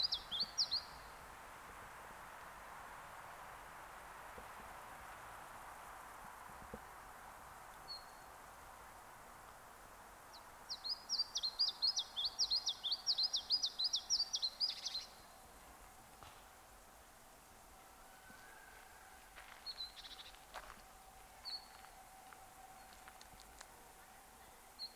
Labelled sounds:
Common Chiffchaff (Phylloscopus collybita)
- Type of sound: song